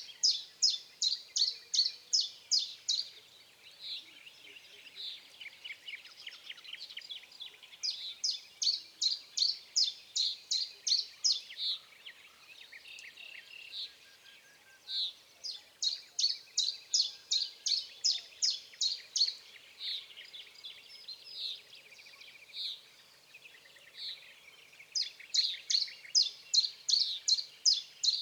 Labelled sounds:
Common Chiffchaff (Phylloscopus collybita)
- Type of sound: song